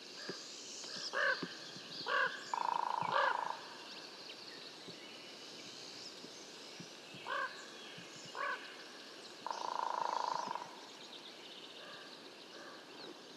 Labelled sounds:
Northern Raven (Corvus corax)
- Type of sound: call